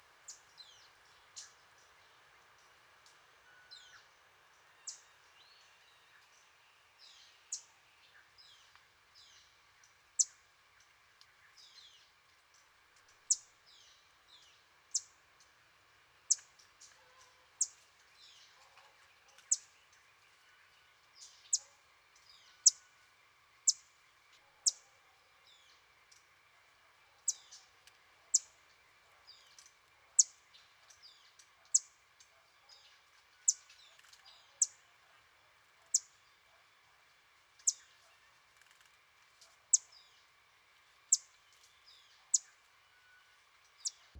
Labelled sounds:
American Redstart (Setophaga ruticilla)
- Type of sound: call
- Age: juvenile
- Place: Ventanilla, Mazunte, Santa María Tonameca, Oaxaca, Mexico
- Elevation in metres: 60
- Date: 2021-01-12 10:30